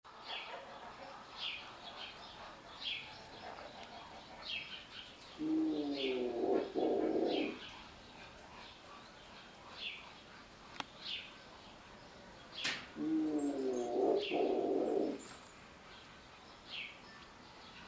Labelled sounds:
Common Wood Pigeon (Columba palumbus)
- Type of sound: subsong
- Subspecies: palumbus
- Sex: female, male
- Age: adult
- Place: Toky, Pidvolochys'kyi district, Ternopil's'ka oblast, Ukraine
- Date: 2021-04-22 13:35